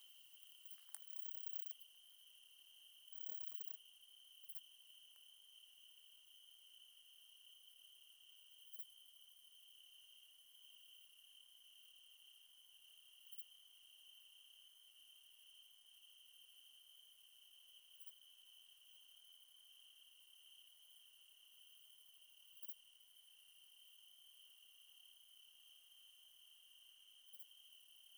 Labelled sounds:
Antaxius pedestris
- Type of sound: calling song
- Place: Arrondissement de Nice (near La Brigue), Alpes-Maritimes, Provence-Alpes-Côte d'Azur, France
- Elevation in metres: 1500
- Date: 2023-08-21 23:00